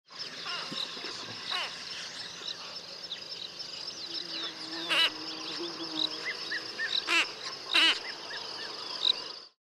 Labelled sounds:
Western Cattle Egret (Bubulcus ibis)